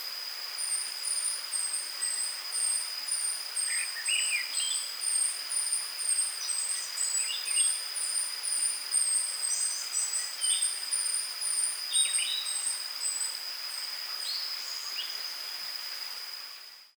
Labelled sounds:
Olive-striped Flycatcher (Mionectes olivaceus)
- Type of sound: song